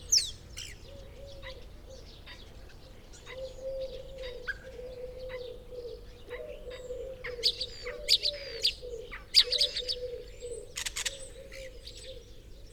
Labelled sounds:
Common Starling (Sturnus vulgaris)